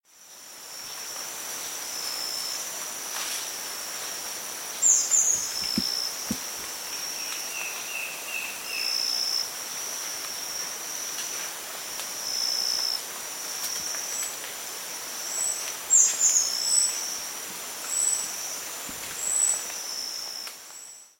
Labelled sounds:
White-throated Manakin (Corapipo gutturalis)
- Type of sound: song
- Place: Roura, Montagne des Chevaux, French Guiana
- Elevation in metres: 110
- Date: 2019-11-02 11:00